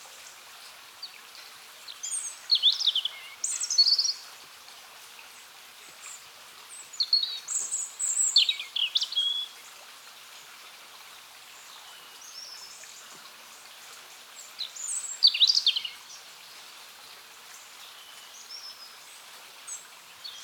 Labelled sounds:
European Robin (Erithacus rubecula)
- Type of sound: song
- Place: Poitiers, Vienne, Nouvelle-Aquitaine, France
- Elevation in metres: 80
- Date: 2020-11-12 12:30
- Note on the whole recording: River bank